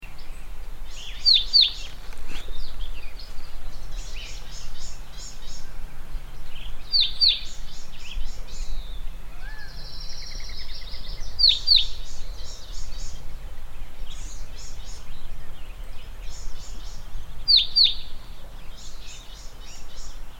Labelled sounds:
Spotted Towhee (Pipilo maculatus)
- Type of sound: song
- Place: Yellowjacket Canyon, Montezuma County, Colorado, United States
- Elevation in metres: 1500
- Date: 2014-05-31 08:45